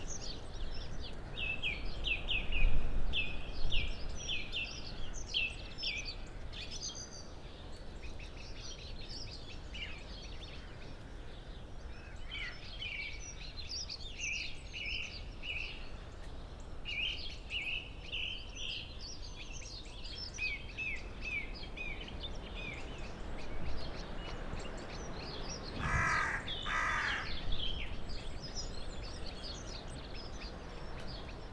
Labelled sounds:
Carrion Crow (Corvus corone)